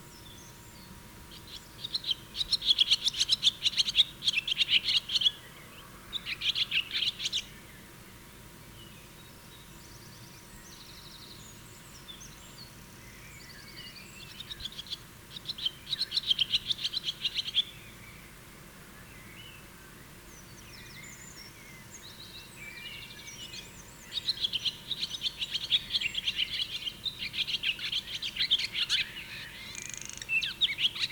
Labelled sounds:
Barn Swallow (Hirundo rustica)
- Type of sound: song